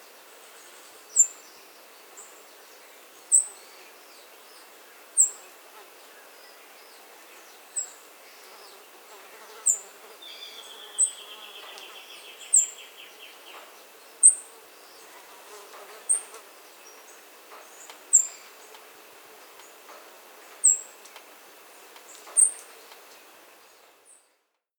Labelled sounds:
Blue Dacnis (Dacnis cayana)
- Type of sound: call
- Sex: male
- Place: Mana Dulce, Cundinamarca, Colombia
- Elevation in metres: 380
- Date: 2020-06-06 10:30